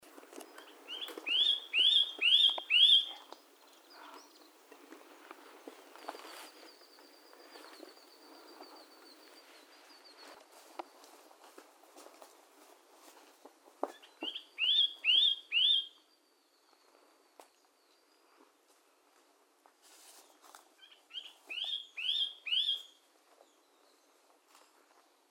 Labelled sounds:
Reunion Cuckooshrike (Lalage newtoni)
- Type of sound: song
- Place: Roche Ecrite trail, Reunion NP, France
- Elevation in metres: 1400
- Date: 2007-11-12 11:30
- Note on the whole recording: Song of male